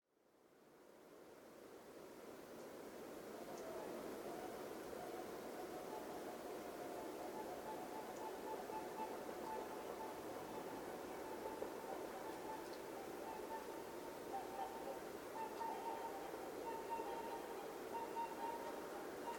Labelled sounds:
Whooper Swan (Cygnus cygnus)
- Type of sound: call, nocturnal flight call
- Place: Hällögern; Västerbotten, Sweden
- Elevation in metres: 0
- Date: 2021-09-26 02:30